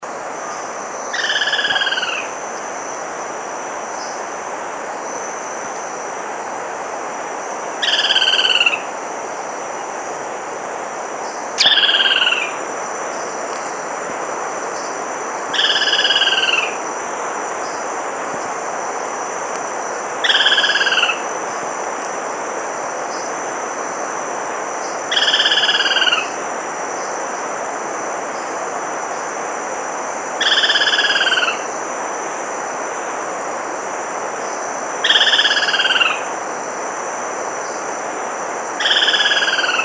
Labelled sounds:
Chestnut-crowned Foliage-gleaner (Automolus rufipileatus)
- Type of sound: song
- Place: Sucumbíos: Chandiquia, Sinangué, Lumbaqui, Gonzalo Pizarro, Ecuador
- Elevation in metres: 925
- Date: 1993-09-26